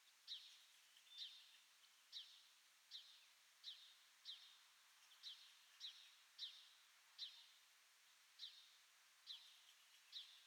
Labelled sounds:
House Sparrow (Passer domesticus)